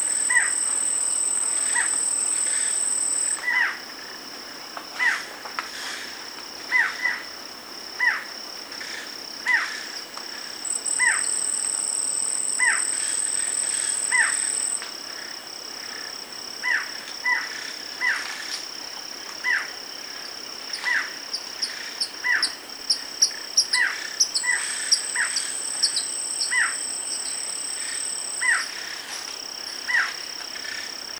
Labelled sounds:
Mouse-colored Antshrike (Thamnophilus murinus)
- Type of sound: call